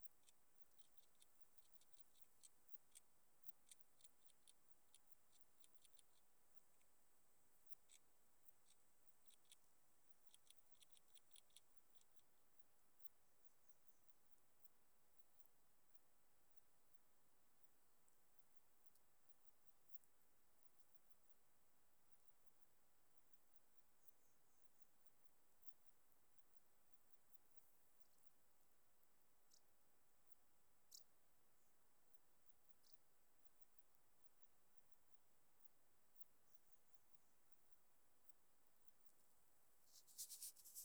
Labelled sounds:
Tessellana tessellata
- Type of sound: calling song
- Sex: male
- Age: adult
- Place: (Aragon – Huesca); Pedruel; road verge, 25VII2021 loc 1, Spain
- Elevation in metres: 635
- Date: 2021-07-25 19:44